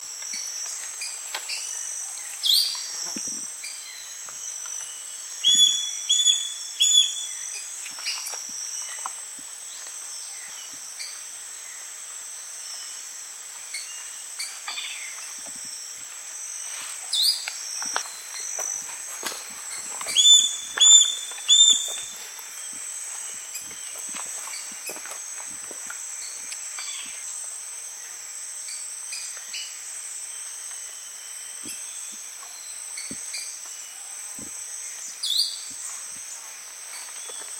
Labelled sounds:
Pink-throated Becard (Pachyramphus minor)
- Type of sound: call
- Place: Roura, Beauséjour, French Guiana
- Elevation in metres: 110
- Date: 2019-05-05 10:30
- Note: Duo